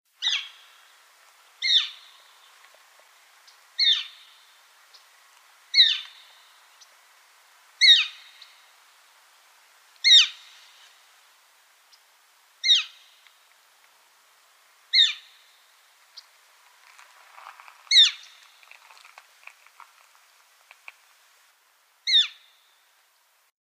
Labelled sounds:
Gilded Flicker (Colaptes chrysoides)
- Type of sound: call
- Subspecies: brunnescens
- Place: Catavina, Baja California, Mexico
- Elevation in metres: 600
- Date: 2001-03-03 17:00